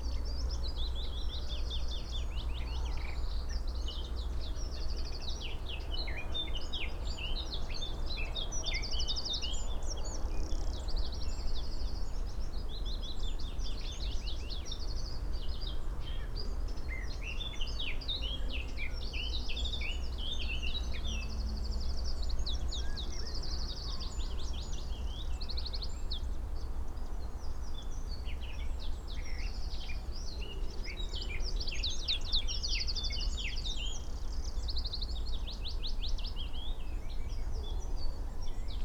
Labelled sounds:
Eurasian Blackcap (Sylvia atricapilla)
- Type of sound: song